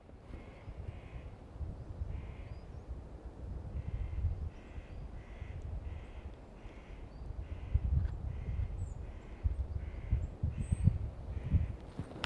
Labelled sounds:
Spotted Nutcracker (Nucifraga caryocatactes)
- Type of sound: call
- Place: Osmoloda, Rozhnyativs'kyi district, Ivano-Frankivsk Oblast, Ukraine
- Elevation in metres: 1200
- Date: 2023-08-26 12:00